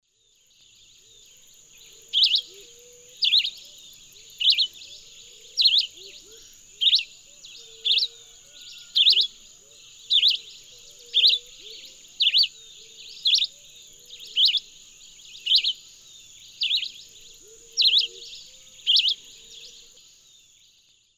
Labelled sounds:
Chivi Vireo (Vireo chivi)
- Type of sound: song
- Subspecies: griseobarbatus
- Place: Manabí: S of San Vicente, Ecuador
- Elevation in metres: 0